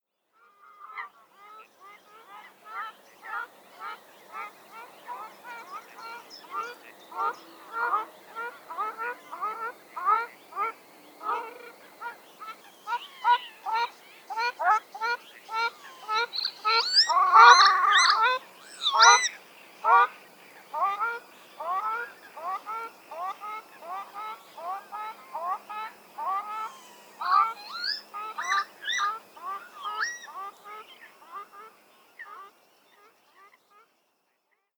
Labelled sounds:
Ruddy Shelduck (Tadorna ferruginea)
- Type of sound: song
- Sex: female, male
- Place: Aerdt, Rijnwaarden, Gelderland, Netherlands
- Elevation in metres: 10
- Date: 2019-04-29 10:57